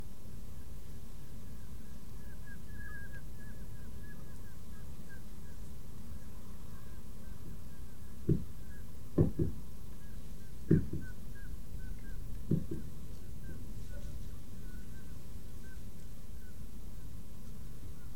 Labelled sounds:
Common Scoter (Melanitta nigra)
- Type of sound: flight call, nocturnal flight call
- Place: Great Britain (near Hunmanby), North Yorkshire, England, United Kingdom
- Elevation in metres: 60
- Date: 2020-04-02 22:12